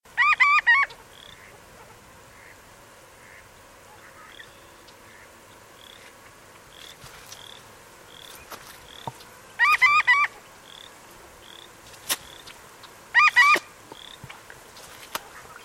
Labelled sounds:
Marbled Godwit (Limosa fedoa)
- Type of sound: call
- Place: Foam Lake No. 276 (near Leslie), Division No. 10, Saskatchewan, Canada
- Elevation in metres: 550
- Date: 2015-05-24 13:26